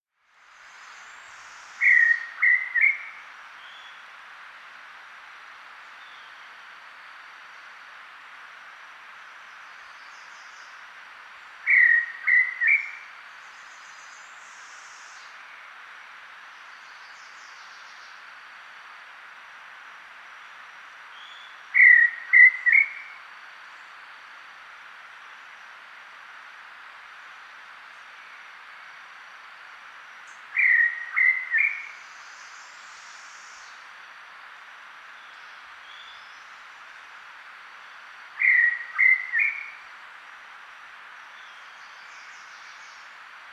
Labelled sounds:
Brown Tinamou (Crypturellus obsoletus)
- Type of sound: call
- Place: Pozuzo area, Pasco, Peru
- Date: 2008-08-04 09:30
- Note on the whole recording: ID certainty 100%. (Archiv. tape 537 side A track 54 seq. A)